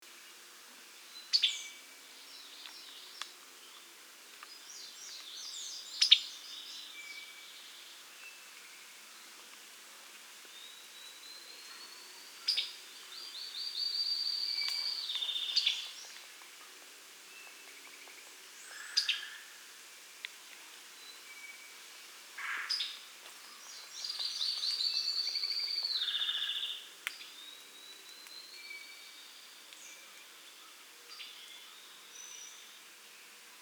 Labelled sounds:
Summer Tanager (Piranga rubra)
- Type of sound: call
- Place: Afton State Park, Washington County, Minnesota, United States
- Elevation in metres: 240
- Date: 2016-06-05 6:22
- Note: Calls from an unseen bird in the canopy of woodland bordering the prairie. Summer Tanager is fairly rare this far north, but has been observed in this location with some regularity over the years. Clear and cool morning